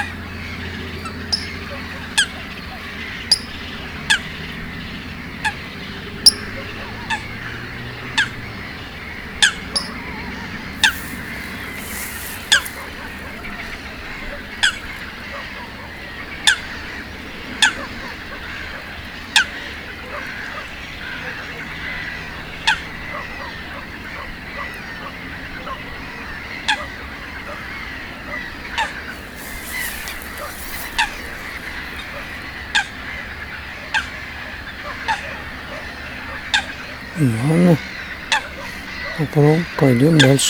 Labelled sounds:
Eurasian Coot (Fulica atra)